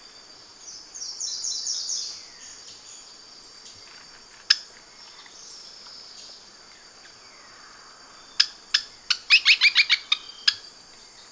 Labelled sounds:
Black-and-white Tody-Flycatcher (Poecilotriccus capitalis)